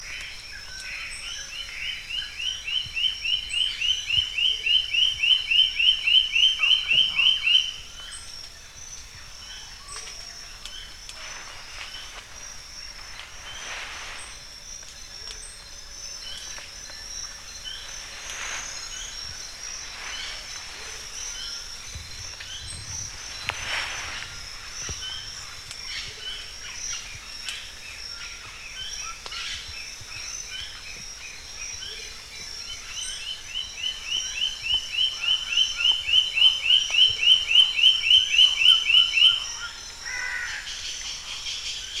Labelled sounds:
Grey-chested Greenlet (Hylophilus semicinereus)
- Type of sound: song
- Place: Rio Cristalino Jungle Lodge, Mato Grosso, Brazil
- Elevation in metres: 200
- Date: 2005-07-25 08:45
- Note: ID certainty 100%. (Archiv. tape 375 side A track 26 seq. A)